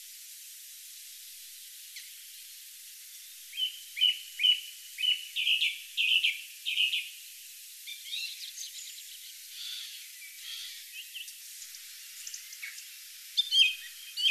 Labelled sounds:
Song Thrush (Turdus philomelos)
- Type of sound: song